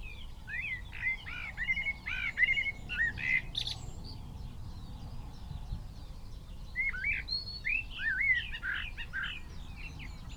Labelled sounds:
Common Blackbird (Turdus merula)